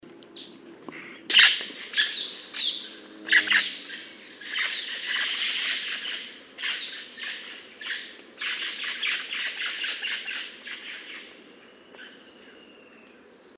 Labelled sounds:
Scaly-headed Parrot (Pionus maximiliani)
- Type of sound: flight call
- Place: Ubatuba, SP. Folha Seca, Brazil
- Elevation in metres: 10
- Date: 2007-04-01 07:49